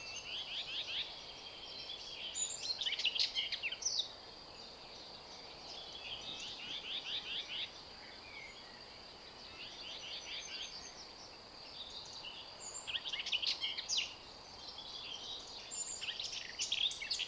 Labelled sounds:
Common Whitethroat (Curruca communis)